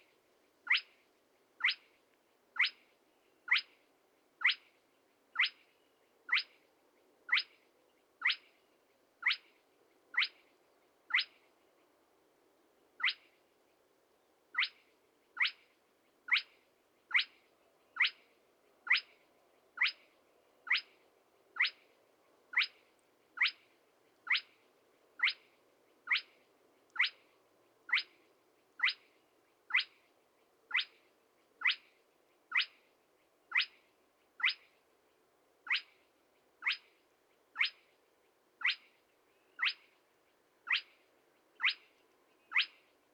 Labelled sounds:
Spotted Crake (Porzana porzana)
- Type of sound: song